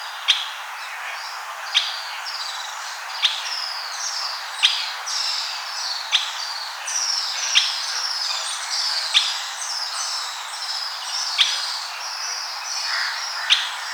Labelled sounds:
African Goshawk (Accipiter tachiro)
- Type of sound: call, song
- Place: Research Flats on campus, University of Dar es salaam, Tanzania
- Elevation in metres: 100
- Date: 2018-10-27 05:50
- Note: Volume increase and high pass applied with Audacity. The call is a display call /song- at least that's what I call it until someone teach me different